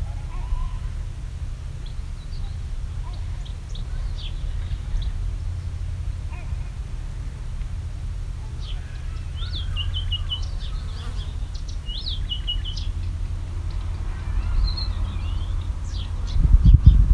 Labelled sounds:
Blyth's Reed Warbler (Acrocephalus dumetorum)
- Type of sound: song